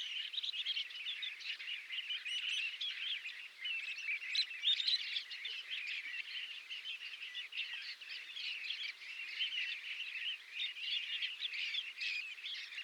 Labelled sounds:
Dunlin (Calidris alpina)
- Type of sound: call